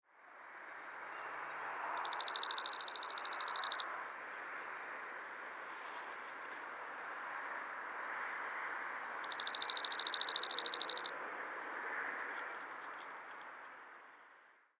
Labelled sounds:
Cirl Bunting (Emberiza cirlus)
- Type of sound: song
- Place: Vivario, Haute-Corse, Corsica, France
- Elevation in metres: 650
- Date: 2018-04-14 10:03